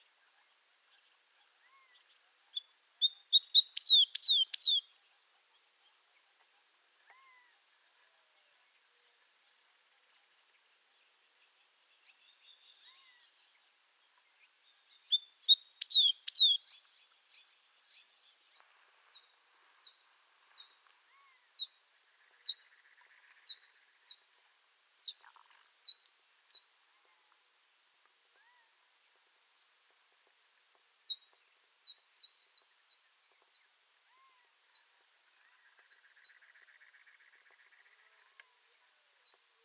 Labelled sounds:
Abert's Towhee (Melozone aberti)